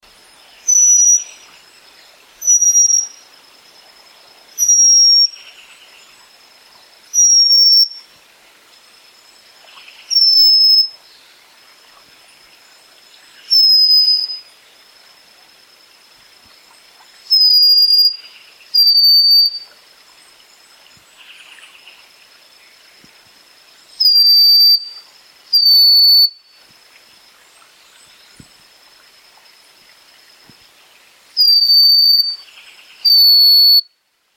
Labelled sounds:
Southern Nightingale-Wren (Microcerculus marginatus)
- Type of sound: call
- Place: Wilson Botanical Garden, Las Cruces, Puntaneras, Costa Rica
- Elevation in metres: 1200
- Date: 2014-03-27 05:30